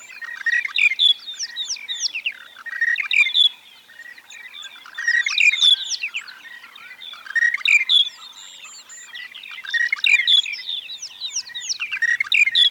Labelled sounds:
Monotonous Lark (Mirafra passerina)
- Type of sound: song